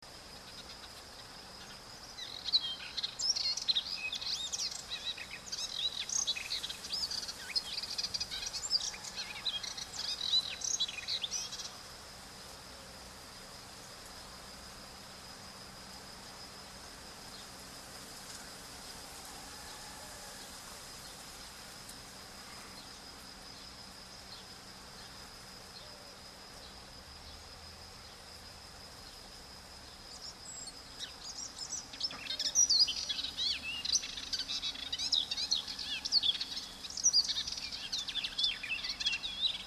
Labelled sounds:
Melodious Warbler (Hippolais polyglotta)
- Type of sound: song
- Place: Briteiros (Santo Estêvão), Guimarães, Braga, Portugal
- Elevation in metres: 130
- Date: 2019-05-04 16:45